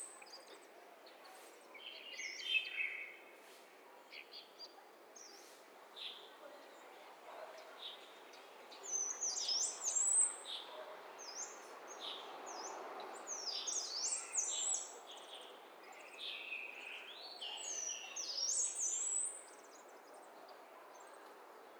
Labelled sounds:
Yellow-browed Warbler (Phylloscopus inornatus)